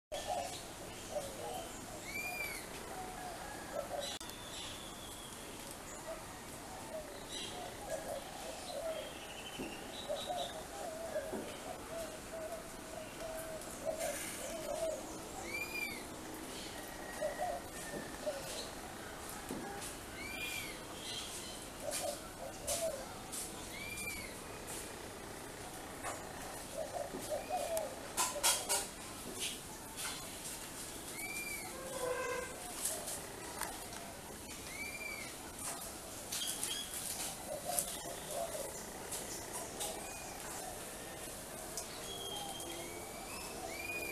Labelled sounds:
Dusky-capped Flycatcher (Myiarchus tuberculifer)
- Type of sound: call
- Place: Chinandega, Departamento de Chinandega, Nicaragua
- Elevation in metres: 60
- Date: 2015-11-02 08:00
- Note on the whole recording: Perched on a laurel tree